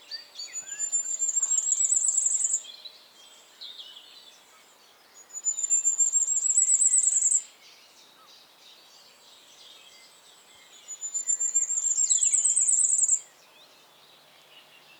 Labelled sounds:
Common Firecrest (Regulus ignicapilla)
- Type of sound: song
- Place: Fermanville, Manche, Normandie, France
- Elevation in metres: 80
- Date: 2020-04-27 11:00